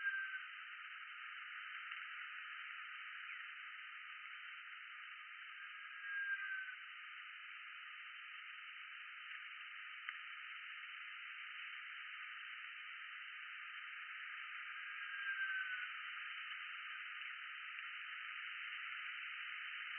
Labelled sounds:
Sunbittern (Eurypyga helias)
- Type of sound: song